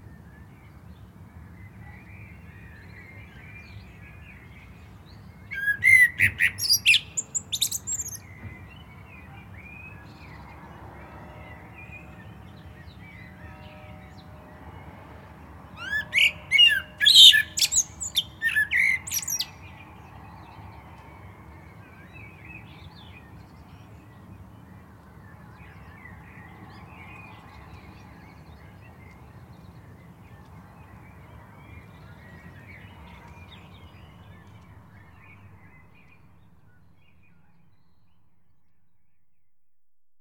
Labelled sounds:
Common Blackbird (Turdus merula)
- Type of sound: song